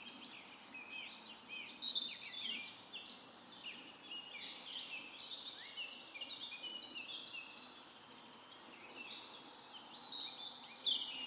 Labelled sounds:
Collared Flycatcher (Ficedula albicollis)